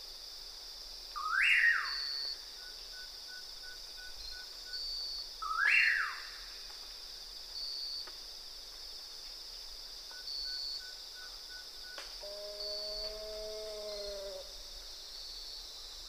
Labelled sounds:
Pauraque (Nyctidromus albicollis)